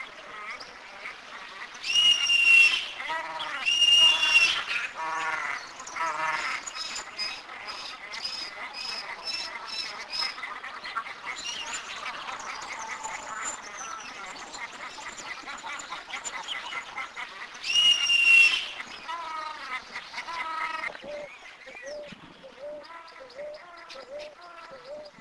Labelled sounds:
Yellow-headed Caracara (Milvago chimachima)
- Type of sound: call
- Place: Achaguas, Apure, Venezuela
- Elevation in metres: 50
- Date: 2009-01-12 10:00